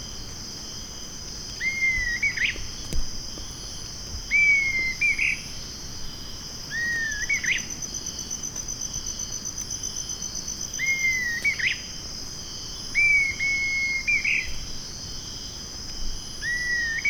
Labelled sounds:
Dusky-tailed Flatbill (Ramphotrigon fuscicauda)
- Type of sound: dawn song
- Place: CICRA, Madre de Dios, PE, Bolivia
- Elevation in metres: 350
- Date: 2006-08-21 05:25
- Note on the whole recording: track T1010. Habitat: Bamboo. Perch height: 4m. Distance to observer: 10m. Id-ed by: Voice. Sex of main vocalizer: ?. Number vocalizing: 1